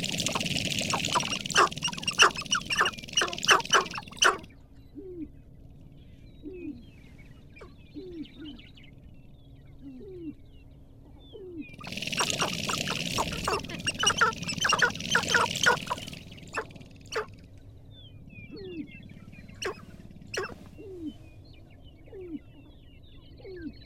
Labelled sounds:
Sharp-tailed Grouse (Tympanuchus phasianellus)
- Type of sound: lekking